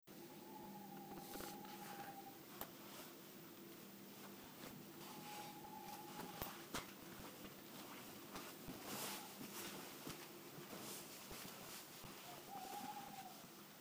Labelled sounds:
Tawny Owl (Strix aluco)
- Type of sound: Trill, song
- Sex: female, male
- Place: Le Grand-Pressigny, Indre-et-Loire, Centre, France
- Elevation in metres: 70
- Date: 2014-09-28 22:30
- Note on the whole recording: Both birds are in a steel dutch barn which they use frequently, both alone and together. The female initiates the sequence by calling "cuik-cuik-cuik-cuik" (not recorded) then after a response by the male she begins to trill. The male responds with gentle hoots and one louder call. Some sounds removed of recordist moving about in the dark in the stone barn next door. Recorded using Iphone 4S